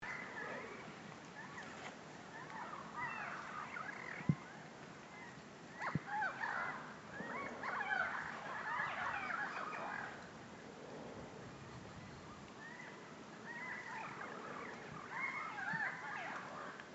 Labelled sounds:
Cuban Crow (Corvus nasicus)
- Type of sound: call
- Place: Near Hotel Finca/La Hacienda La Belén, Najasa, Camagüey, Cuba
- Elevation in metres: 90
- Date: 2014-12-25 16:00
- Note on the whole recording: Location on map approximate, but flock of about 40 birds seen in group of palms near a cemetery near Hotel Finca/La Hacienda La Belen. Birds garrulous and social, calling for much of the time they were in view, which was 20+ minutes; recording has background dogs, people, and cars in it. Same group of crows as in XC318294 and XC318146. Some filtering done to remove some wind and road noise